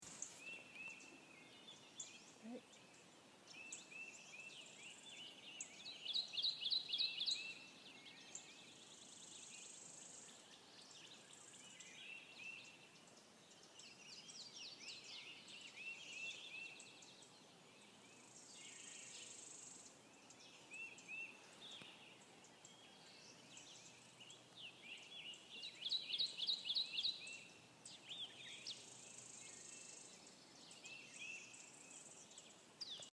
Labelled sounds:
Worm-eating Warbler (Helmitheros vermivorum)
- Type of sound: song
- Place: Holly Springs, Marshall County, Mississippi, United States
- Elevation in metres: 140
- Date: 2015-04-13 07:00